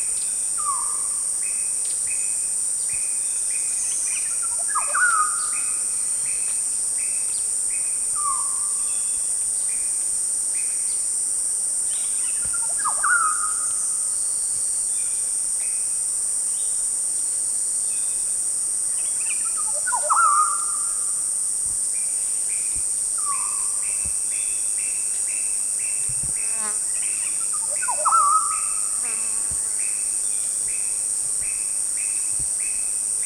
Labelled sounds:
Brown Oriole (Oriolus szalayi)
- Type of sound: song